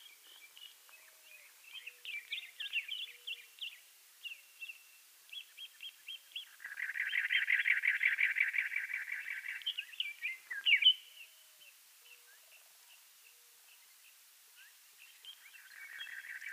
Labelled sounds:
Scott's Oriole (Icterus parisorum)